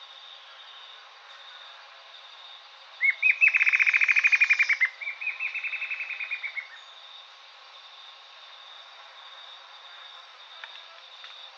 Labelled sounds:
Ash-throated Antwren (Herpsilochmus parkeri)
- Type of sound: song
- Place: Quebrada Mishquiyacu, Moyobamba, San Martin, Peru
- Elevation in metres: 1600
- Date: 2015-06-25 10:00